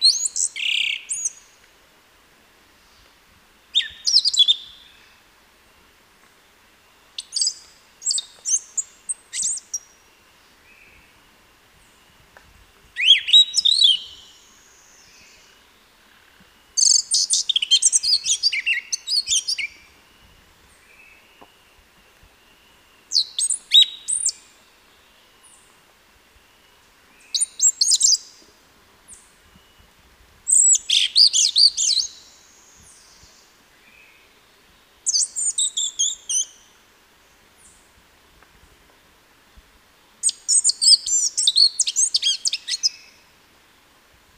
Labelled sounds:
Pale-eyed Thrush (Turdus leucops)
- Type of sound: song